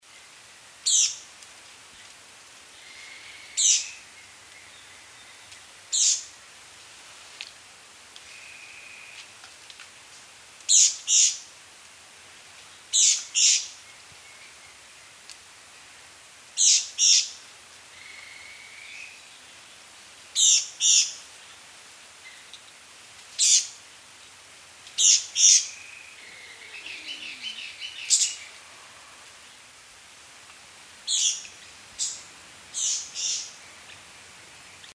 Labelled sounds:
Star-throated Antwren (Rhopias gularis)
- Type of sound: call
- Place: Itatiaia National Park. Três Picos trail, Brazil
- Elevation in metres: 1160
- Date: 1998-06-27 08:31